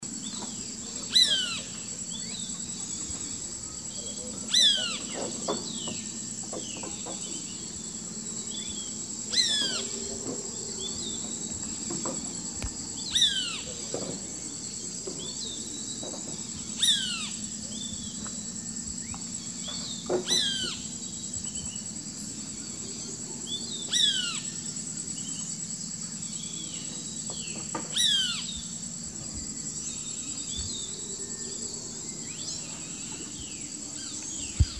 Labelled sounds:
Great Kiskadee (Pitangus sulphuratus)
- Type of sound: call, dawn song, calls
- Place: Sacha Lodge, Sucumbios, Ecuador
- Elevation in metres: 250
- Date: 2007-02-20 06:25